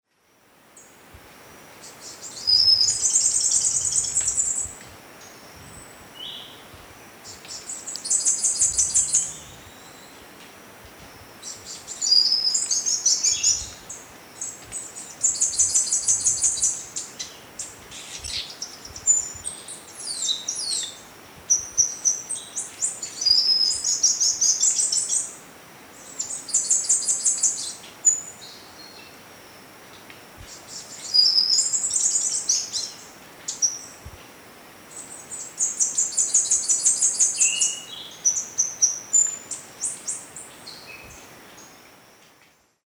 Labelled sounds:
Slate-colored Seedeater (Sporophila schistacea)
- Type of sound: song
- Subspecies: incerta
- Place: Carchi: Chilma Alto, Ecuador
- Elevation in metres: 1845
- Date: 2002-02-06 08:40